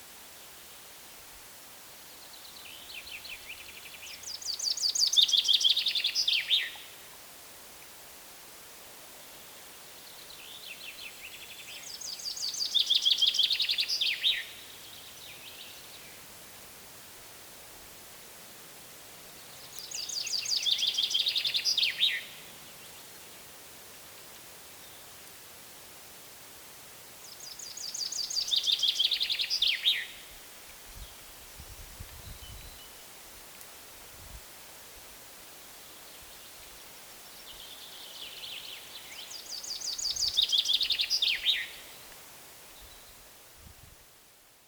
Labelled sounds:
Common Chaffinch (Fringilla coelebs)
- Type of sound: song